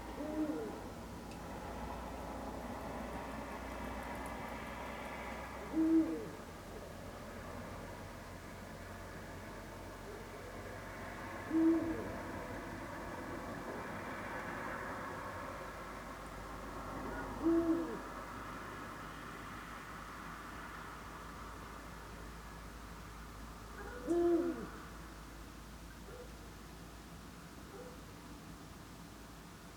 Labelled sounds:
Eurasian Eagle-Owl (Bubo bubo)